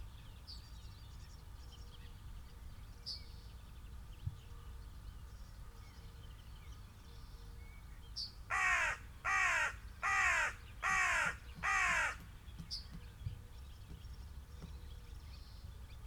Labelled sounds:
Carrion Crow (Corvus corone)